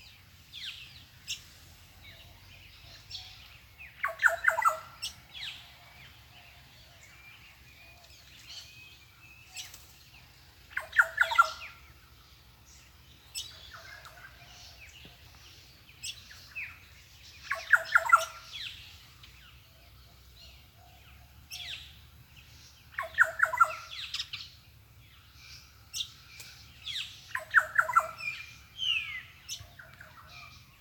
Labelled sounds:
Green Oriole (Oriolus flavocinctus)
- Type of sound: song